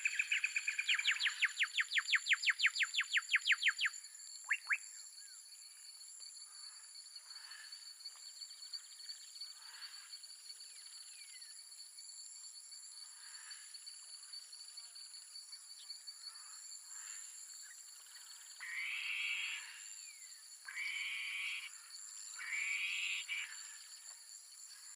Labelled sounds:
Black-capped Donacobius (Donacobius atricapilla)